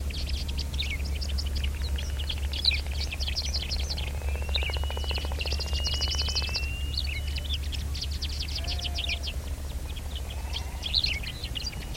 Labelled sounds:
Eastern Clapper Lark (Mirafra fasciolata)
- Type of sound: flight call
- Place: Emthanjeni Local Municipality, Bo-Karoo, Northern Cape, South Africa
- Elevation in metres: 1300
- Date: 2020-10-19 06:00
- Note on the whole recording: Lots of sheep in background